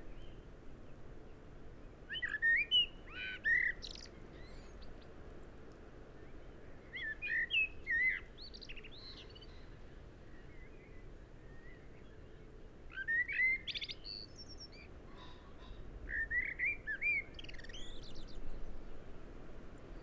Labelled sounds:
Common Blackbird (Turdus merula)
- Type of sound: song